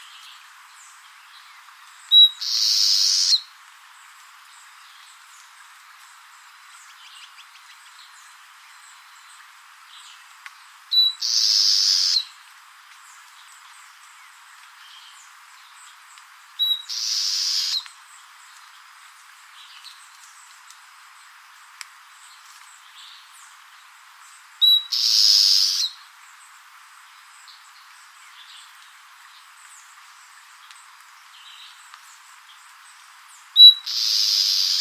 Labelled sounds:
Ochre-rumped Antbird (Drymophila ochropyga)
- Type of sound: song
- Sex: male
- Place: Fazenda Angelim, Ubatuba, SP, Brazil
- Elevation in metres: 30
- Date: 2016-09-03 10:00